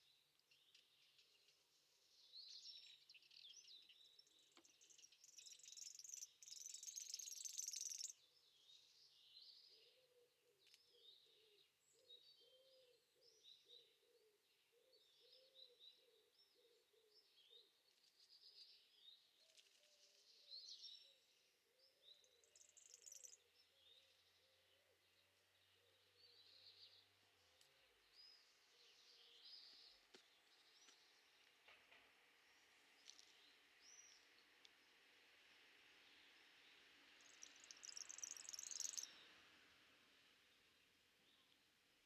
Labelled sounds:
Common Grasshopper Warbler (Locustella naevia)